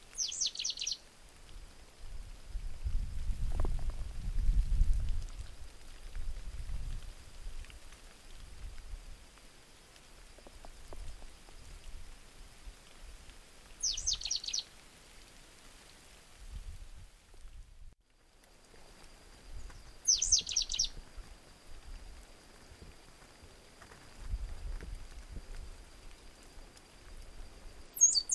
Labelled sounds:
Green Warbler-Finch (Certhidea olivacea)
- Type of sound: song